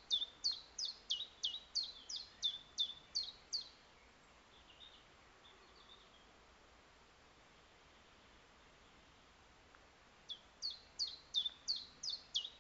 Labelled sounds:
Common Chiffchaff (Phylloscopus collybita)
- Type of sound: song